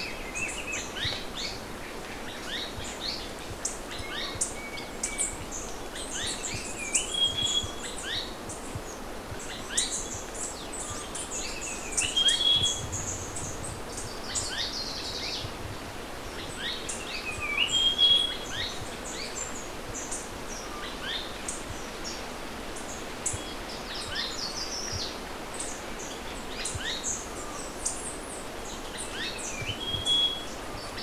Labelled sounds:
Russet-crowned Warbler (Myiothlypis coronata)
- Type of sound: song